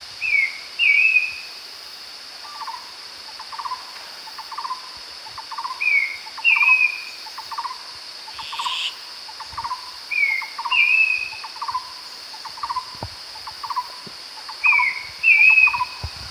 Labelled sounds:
Horsfield's Babbler (Malacocincla sepiaria)
- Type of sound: song
- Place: Danau Ranau, Bukit Barisan Selatan NP, Lampung, Sumatra, Indonesia
- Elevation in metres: 1600
- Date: 2009-09-10